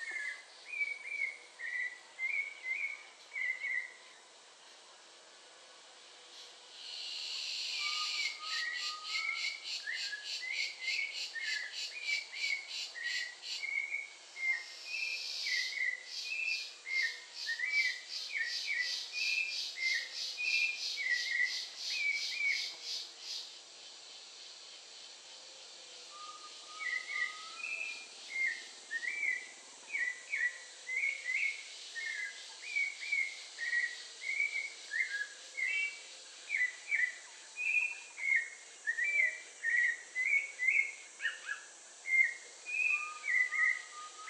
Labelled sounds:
Hauxwell's Thrush (Turdus hauxwelli)
- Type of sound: song